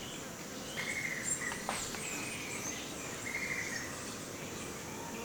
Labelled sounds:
Antillean Piculet (Nesoctites micromegas)
- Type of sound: song
- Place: Los Limones, Dominican Republic
- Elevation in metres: 280
- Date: 2014-09-30 07:30